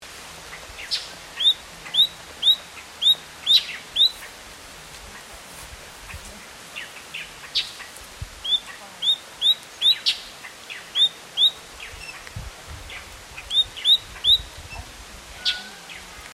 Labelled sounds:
Cuban Pewee (Contopus caribaeus)
- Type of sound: call
- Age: adult
- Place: El Rincon, Calimete, Cienfuegos, Cuba
- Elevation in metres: 10
- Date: 2023-01-18 11:30
- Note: About 10m in dry scrub forest